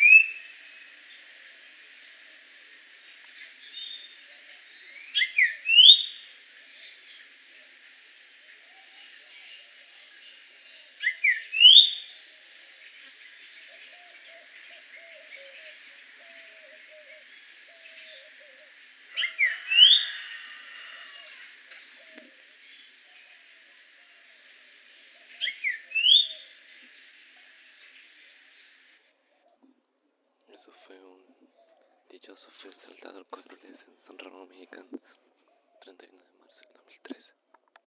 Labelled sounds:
Cinnamon-bellied Saltator (Saltator grandis)
- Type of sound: song